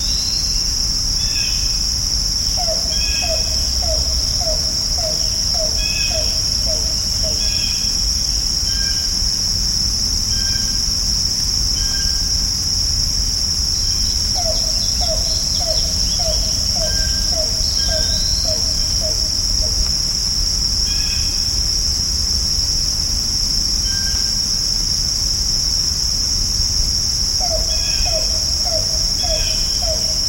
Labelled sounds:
Yellow-billed Cuckoo (Coccyzus americanus)
- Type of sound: song
- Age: adult
- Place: Rock Bridge (near Columbia), Boone County, Missouri, United States
- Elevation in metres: 180
- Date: 2020-08-16 06:42
- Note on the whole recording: Recorded with Voice Record Pro on iPhone7, normalized to -3dB and converted to mp3. Beginning and end trimmed to remove noises by the recordist but otherwise no modifications